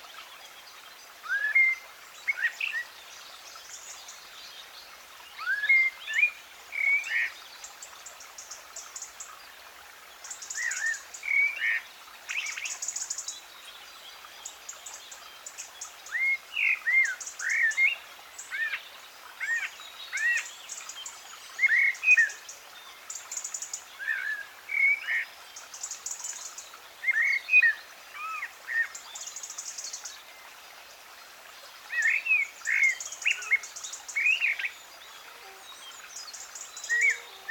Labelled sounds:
Common Blackbird (Turdus merula)